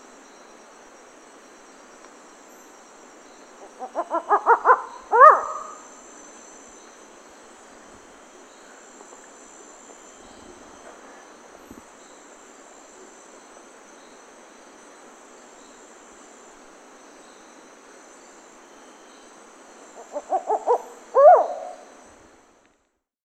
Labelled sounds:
Black-and-white Owl (Strix nigrolineata)
- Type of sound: song